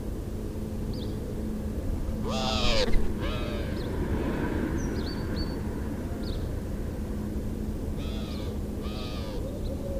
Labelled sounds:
Eurasian Collared Dove (Streptopelia decaocto)
- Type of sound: call
- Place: Roosendaal, Roosendaal, Noord-Brabant, Netherlands
- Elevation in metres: 10
- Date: 2020-09-13 09:22